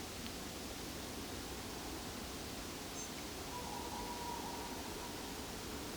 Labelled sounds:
Spotted Flycatcher (Muscicapa striata)
- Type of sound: nocturnal flight call
- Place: Beaumont Saint-Cyr, Vienne, Nouvelle-Aquitaine, France
- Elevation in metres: 130
- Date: 2019-08-11 04:00
- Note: Migrant bird